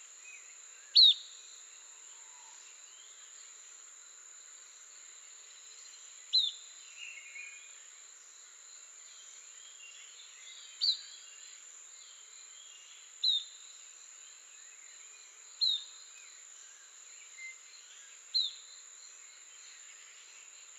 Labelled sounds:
Yellow-bellied Flycatcher (Empidonax flaviventris)
- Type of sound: call